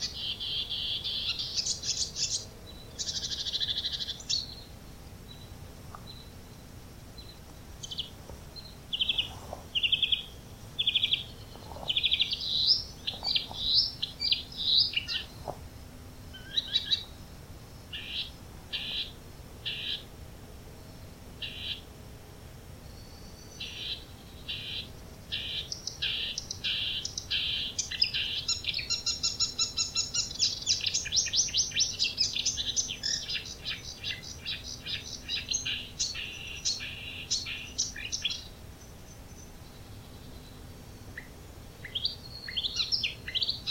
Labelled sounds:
Marsh Warbler (Acrocephalus palustris)
- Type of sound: song